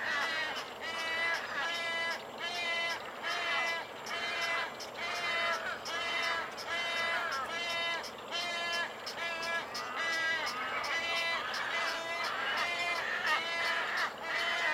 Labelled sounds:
Wood Stork (Mycteria americana)
- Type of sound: begging call